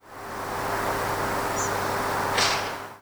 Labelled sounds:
European Robin (Erithacus rubecula)
- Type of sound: nocturnal flight call
- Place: Tartu, Tartu City, Tartu maakond, Estonia
- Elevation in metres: 70
- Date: 2019-09-17 22:30